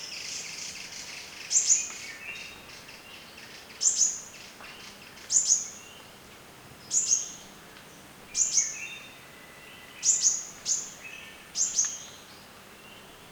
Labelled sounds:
Crimson Sunbird (Aethopyga siparaja)